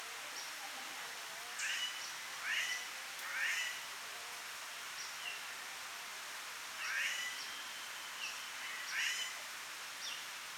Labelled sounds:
Mexican Cacique (Cassiculus melanicterus)
- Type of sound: call
- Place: ZooMAT, Tuxtla Gutiérrez, Chiapas, Mexico
- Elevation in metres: 700
- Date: 2017-10-27 08:30